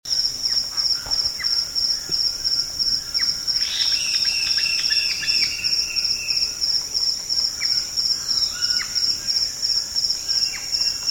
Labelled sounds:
Black-headed Parrot (Pionites melanocephalus)